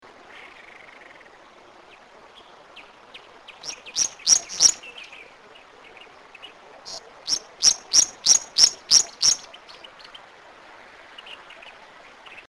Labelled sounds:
Tawny-flanked Prinia (Prinia subflava)
- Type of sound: call
- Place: Botanical Gardens, University of Ghana, Accra, Ghana
- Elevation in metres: 70
- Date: 2013-07-02 06:30